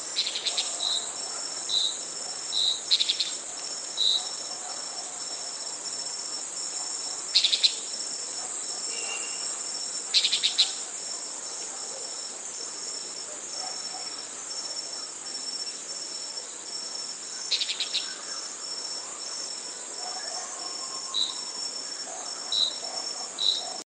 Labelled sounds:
Antillean Nighthawk (Chordeiles gundlachii)
- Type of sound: song